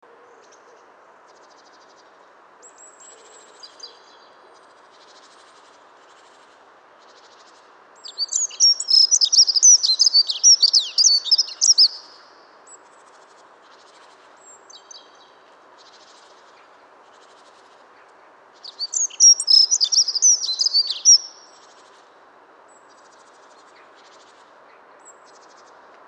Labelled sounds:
Dunnock (Prunella modularis)
- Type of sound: song
- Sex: male
- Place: Charenton-le-Pont, Val-de-Marne, Île-de-France, France
- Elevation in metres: 50
- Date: 2020-03-08 07:00